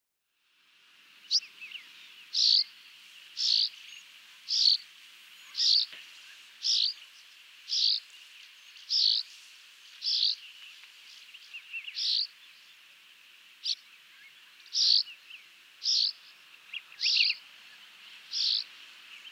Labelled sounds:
Pink-rumped Rosefinch (Carpodacus waltoni)
- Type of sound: song
- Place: Monastery south of Lhasa, China
- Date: 2019-07-23 18:00